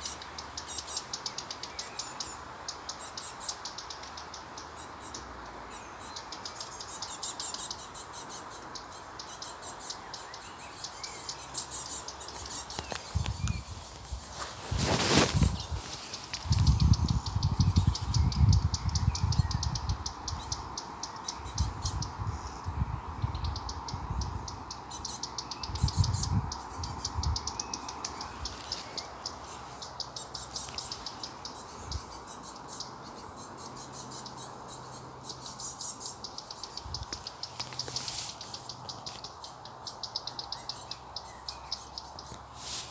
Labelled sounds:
Common Redstart (Phoenicurus phoenicurus)
- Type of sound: call